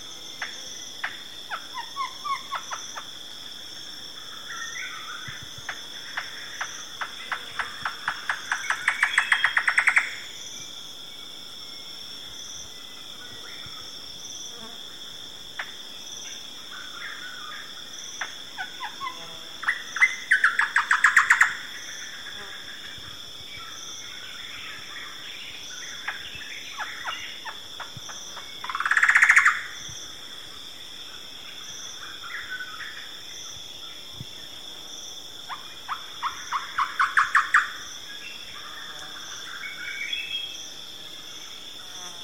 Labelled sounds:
Western Nicator (Nicator chloris)
- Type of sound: song